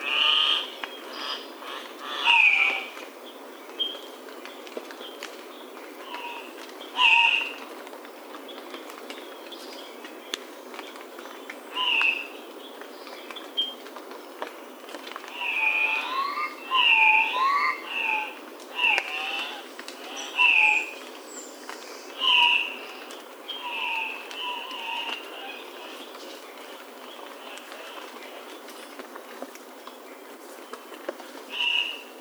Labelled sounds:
Andean Cock-of-the-rock (Rupicola peruvianus)